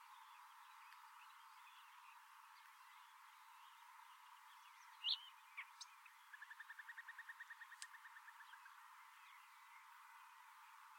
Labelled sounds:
Marsh Warbler (Acrocephalus palustris)
- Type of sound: song